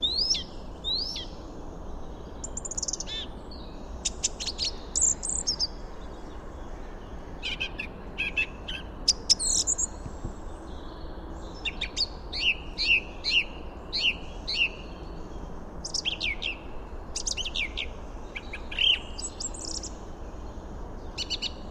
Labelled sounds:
Song Thrush (Turdus philomelos)
- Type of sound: song
- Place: Valle du Gesvres entre pont de Massigné y Pont de Forges, La Chapelle-sur-Erdre, Loire-Atlantique, Pays de la Loire, France
- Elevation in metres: 20
- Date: 2016-01-06 08:00
- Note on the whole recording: wildtronics Lot of mimicries like European Nuthatch, European Blackbird